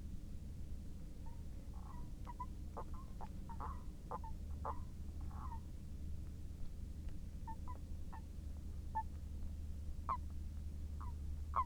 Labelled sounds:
Common Toad (Bufo bufo)
- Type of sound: advertisement call